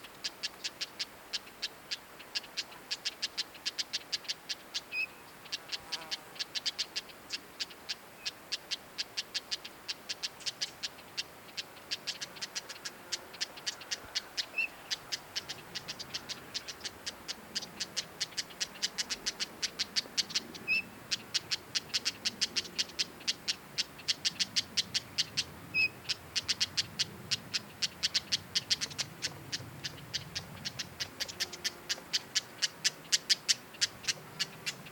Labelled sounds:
Cyprus Wheatear (Oenanthe cypriaca)
- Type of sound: alarm call
- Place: Vavla, Larnaca, Cyprus
- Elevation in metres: 340
- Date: 2013-06-10 07:18
- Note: adult male and female alarming near probable nest site